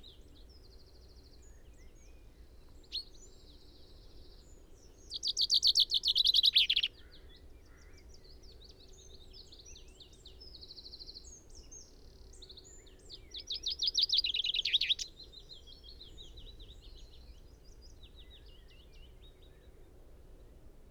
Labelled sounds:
Common Chaffinch (Fringilla coelebs)
- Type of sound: song